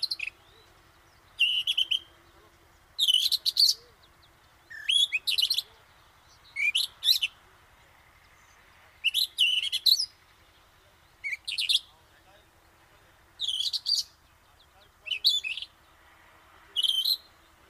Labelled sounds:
Rufous-tailed Scrub Robin (Cercotrichas galactotes)
- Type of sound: song